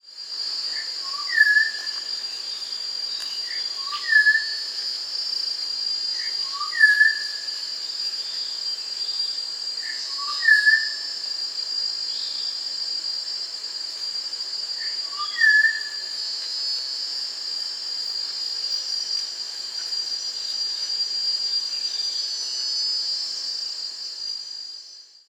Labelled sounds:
Dark-throated Oriole (Oriolus xanthonotus)
- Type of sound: song, subsong
- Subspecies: xanthonotus
- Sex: male
- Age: adult
- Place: Panti Bird Sanctuary, Johor, Malaysia
- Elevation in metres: 10
- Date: 2024-03-16 10:30